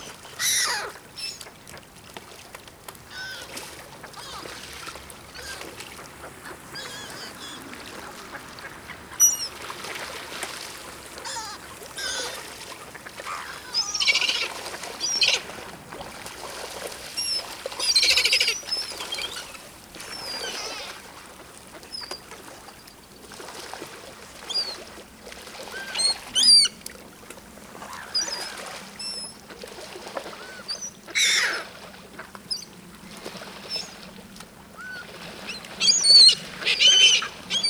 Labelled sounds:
Common Gull (Larus canus)
- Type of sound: call
- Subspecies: canus
- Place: Vác, Vác District, Pest County, Hungary
- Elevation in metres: 100
- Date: 2012-02-12 11:30
- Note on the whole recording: Not modified. On the ice-covered bank of the river Danube. Most of the crackling noise comes from the ice drifting on the river. We were feeding bits of bread to the birds to attract them